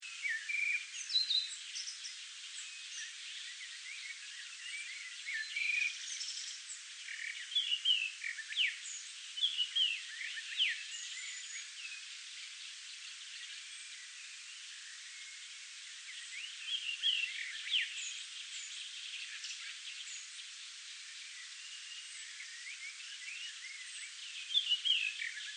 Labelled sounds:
Abyssinian Thrush (Turdus abyssinicus)
- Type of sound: song
- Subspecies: nyikae
- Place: Luwalo-area, Ndundulu forest, Udzungwa Mts., Tanzania
- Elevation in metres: 1880
- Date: 2007-02-23 06:38
- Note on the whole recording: Song complex and typical, some immitation also. The file name states this is a olive thrush - well since the taxonomy have moved the subspecies to another species – the T. abyssinicus